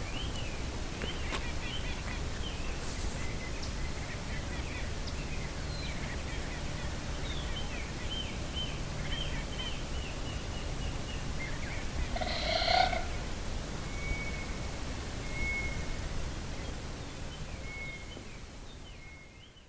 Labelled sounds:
African Broadbill (Smithornis capensis)
- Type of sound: song